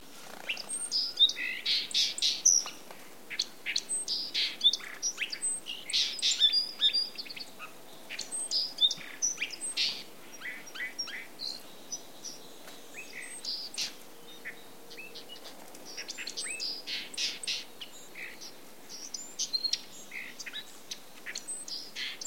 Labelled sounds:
Song Sparrow (Melospiza melodia)
- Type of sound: song
- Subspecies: fallax
- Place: Bill Williams River NWR, Arizona, United States
- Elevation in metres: 150
- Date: 2013-02-01 10:15
- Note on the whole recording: Two males countersinging. At least one is incorporating an uncommon "whit" phrase into the song. Continuation of XC121280